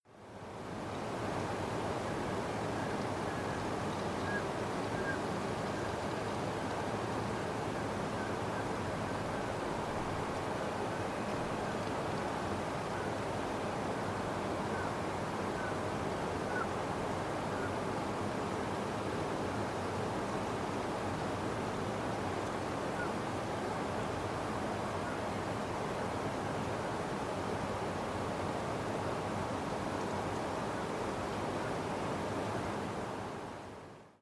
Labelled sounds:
Common Scoter (Melanitta nigra)
- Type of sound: nocturnal flight call
- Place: Kisa Kulla (near Kisa), Kinda Municipality, Östergötlands län, Sweden
- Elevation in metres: 130
- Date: 2021-04-07 00:10